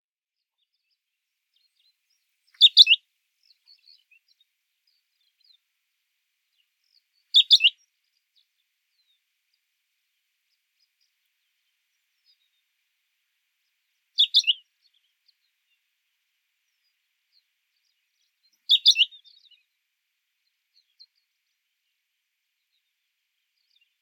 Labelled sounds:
Stubble Quail (Coturnix pectoralis)
- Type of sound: call
- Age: adult
- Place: Pengilly Scrub (Mudla Wirra Reserve) (near Wasleys), Light Regional Council, South Australia, Australia
- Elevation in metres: 90
- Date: 2021-10-31 09:30
- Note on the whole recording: Recording modified slightly with high-pass filter, de-wind editing. Birds occupied tall rank grass and stunted crops in a large paddock. Highly vocal but cryptic and difficult to observe